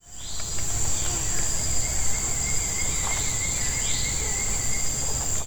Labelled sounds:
Varzea Thrush (Turdus sanchezorum)
- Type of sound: call
- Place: Madre Selva, Loreto, Peru
- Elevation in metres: 100
- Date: 2013-12-04 08:39